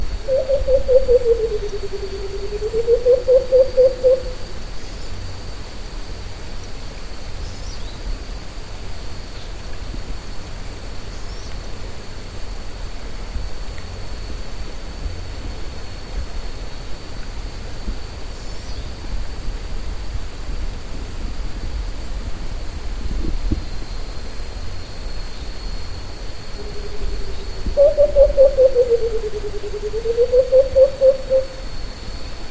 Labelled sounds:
White-browed Coucal (Centropus superciliosus)
- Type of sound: song
- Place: Chembe Bird Sanctuary, near Kalulushi, Copperbelt, Zambia
- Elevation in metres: 1200
- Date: 2013-11-01 13:00